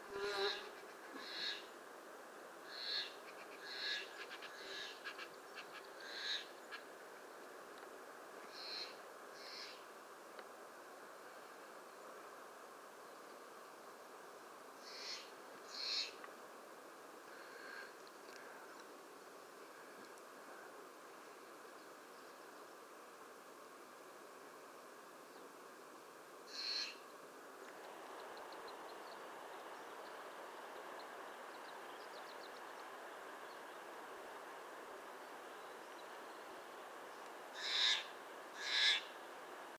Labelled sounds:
Steller's Jay (Cyanocitta stelleri)
- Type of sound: call